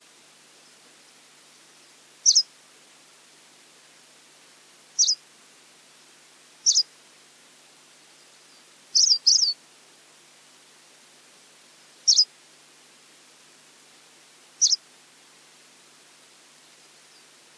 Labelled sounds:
Hume's Leaf Warbler (Phylloscopus humei)
- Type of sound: call
- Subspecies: mandellii
- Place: Qinghai; Nanqian Forest, China
- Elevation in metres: 3800
- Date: 2005-06-12